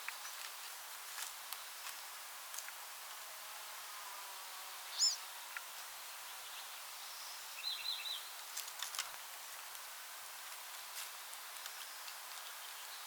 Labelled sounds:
Bewick's Wren (Thryomanes bewickii)
- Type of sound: call